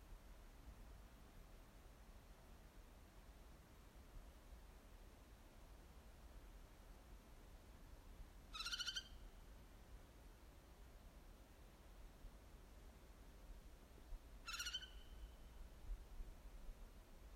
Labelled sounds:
Northern Hawk-Owl (Surnia ulula)
- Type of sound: alarm call